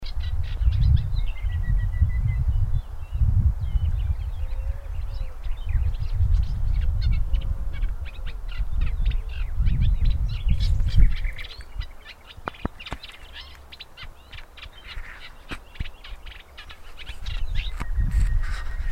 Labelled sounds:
Eurasian Reed Warbler (Acrocephalus scirpaceus)
- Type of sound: song
- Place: Tortona, Alessandria, Piemonte, Italy
- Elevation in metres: 110
- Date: 2015-04-30 09:00